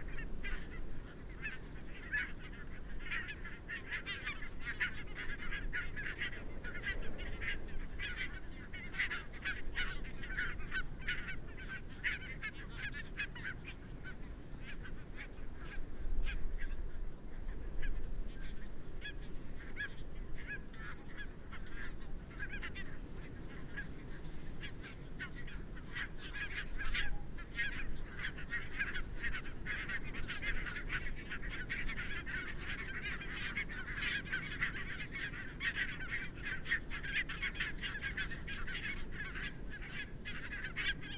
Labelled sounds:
Barnacle Goose (Branta leucopsis)